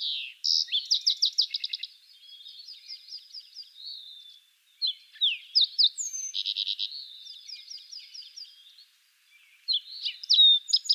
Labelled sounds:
Green-tailed Towhee (Pipilo chlorurus)
- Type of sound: dawn song